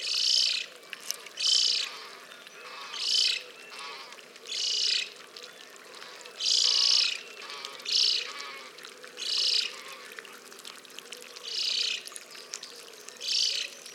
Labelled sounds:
Eurasian Spoonbill (Platalea leucorodia)
- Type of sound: call